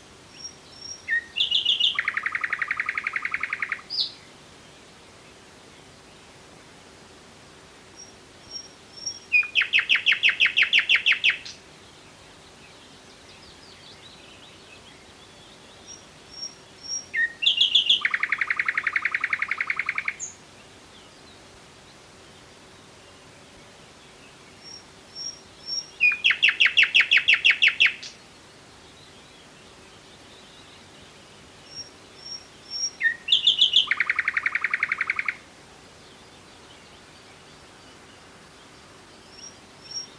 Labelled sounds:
Thrush Nightingale (Luscinia luscinia)
- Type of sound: song